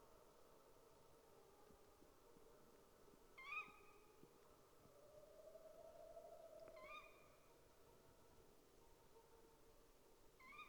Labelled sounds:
Tawny Owl (Strix aluco)